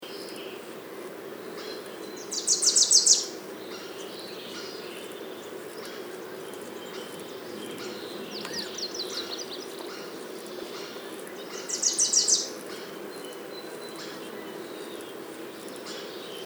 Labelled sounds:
Wilson's Warbler (Cardellina pusilla)
- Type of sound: song
- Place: Pine Flat Rd, Sonoma County, California, United States
- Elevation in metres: 800
- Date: 2021-05-11 07:58